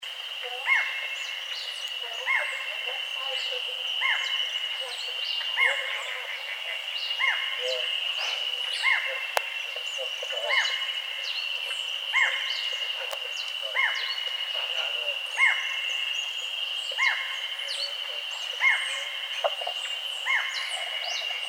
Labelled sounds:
Barred Forest Falcon (Micrastur ruficollis)
- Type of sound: song
- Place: above RNA El Dorado, Sierra de Santa Marta, Magdalena, Colombia
- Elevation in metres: 2600
- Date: 2013-09-11 17:00